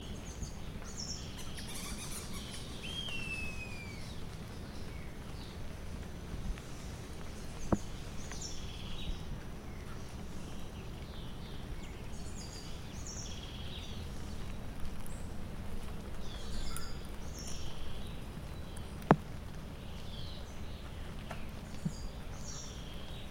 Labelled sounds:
Grey-lined Hawk (Buteo nitidus)
- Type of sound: call
- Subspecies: nitidus
- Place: Bosque Protector Cerro Blanco, Guayaquil, Guayas, Ecuador
- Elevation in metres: 50
- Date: 2020-02-14 08:52